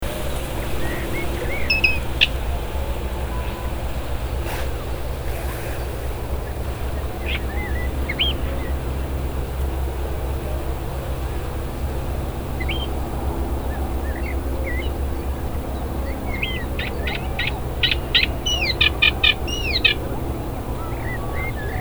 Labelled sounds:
Eurasian Reed Warbler (Acrocephalus scirpaceus)
- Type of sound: song
- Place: Vogelplas Starrevaart, Leidschendam, ZH, Netherlands
- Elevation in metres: 0
- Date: 2010-06-05 16:30
- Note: short phrases